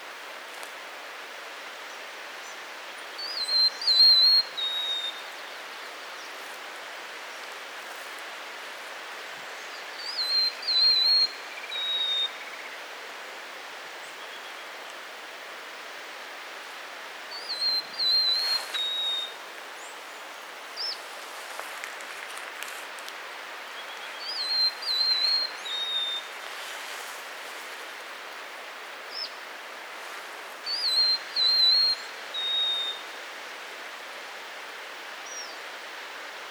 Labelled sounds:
Buff-breasted Mountain Tanager (Dubusia taeniata)
- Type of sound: song